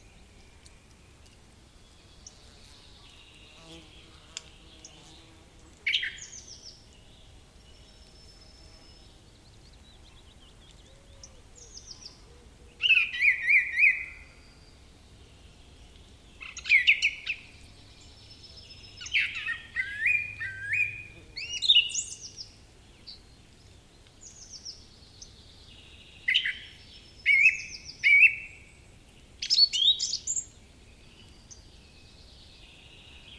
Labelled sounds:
Song Thrush (Turdus philomelos)
- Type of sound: song